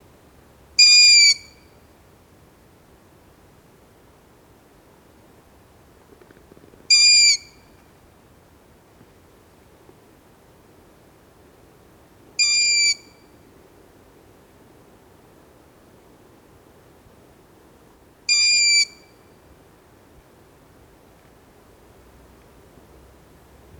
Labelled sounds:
Long-eared Owl (Asio otus)
- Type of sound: begging call
- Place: Kielder Forest, Northumberland, England, United Kingdom
- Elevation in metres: 300
- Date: 1991-07-13 23:00